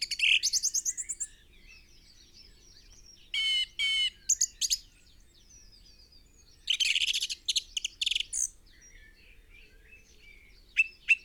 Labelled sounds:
Song Thrush (Turdus philomelos)
- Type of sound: song